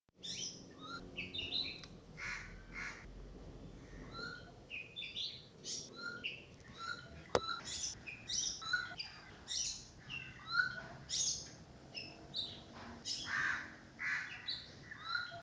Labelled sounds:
Rufous Treepie (Dendrocitta vagabunda)
- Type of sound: call, song
- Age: juvenile
- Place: Porvorim, Bardez (near Penha de França), North Goa, Goa, India
- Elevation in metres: 70
- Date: 2016-10-04 13:52
- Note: House crow, Red-whiskered bulbul can be heard in the background